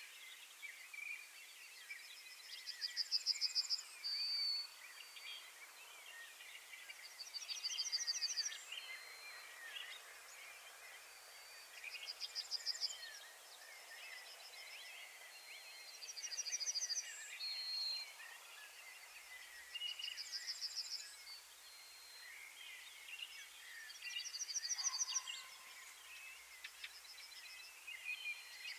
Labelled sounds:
Yellowhammer (Emberiza citrinella)
- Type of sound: song